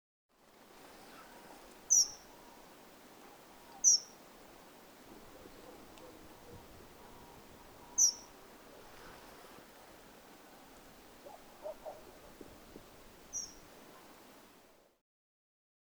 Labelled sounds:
Dunnock (Prunella modularis)
- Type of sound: alarm call
- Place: Gmina Dzierzgowo, Mława County, Masovian Voivodeship, Poland
- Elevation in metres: 140
- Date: 2020-10-11 09:00